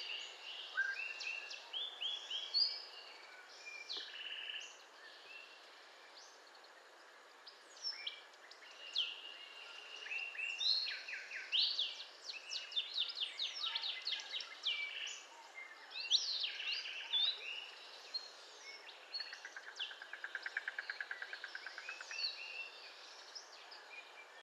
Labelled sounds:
Yellow-billed Cuckoo (Coccyzus americanus)
- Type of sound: call